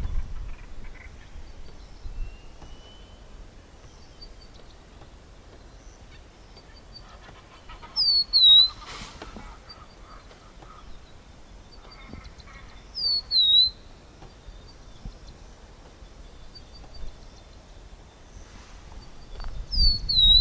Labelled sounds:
Rufous-naped Lark (Mirafra africana)
- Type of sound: call